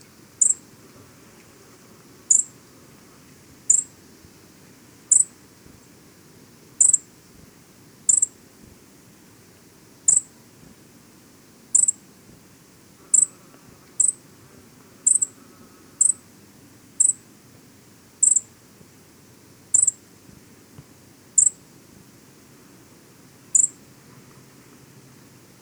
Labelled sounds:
Sapphire-vented Puffleg (Eriocnemis luciani)
- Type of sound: call